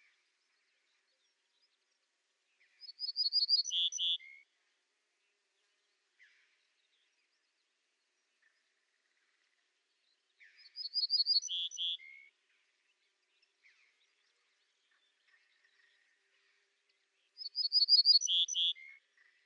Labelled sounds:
Ortolan Bunting (Emberiza hortulana)
- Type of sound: song